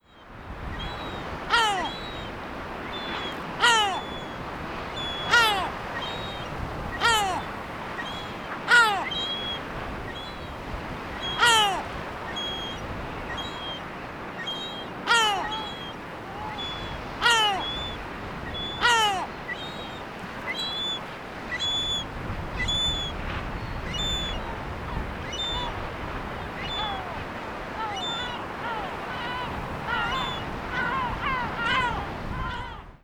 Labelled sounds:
Yellow-legged Gull (Larus michahellis)
- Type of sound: alarm call, begging call, call
- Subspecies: michahellis
- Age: juvenile
- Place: Marseille, Bouches-du-Rhône, Provence-Alpes-Côte d'Azur, France
- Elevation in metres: 40
- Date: 2015-07-13 21:00
- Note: An adult and a flying fledgeling calling from the ground. The adult flies away soon followed by the young